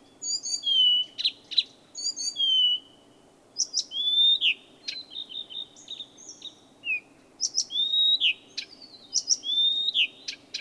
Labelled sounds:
Blyth's Reed Warbler (Acrocephalus dumetorum)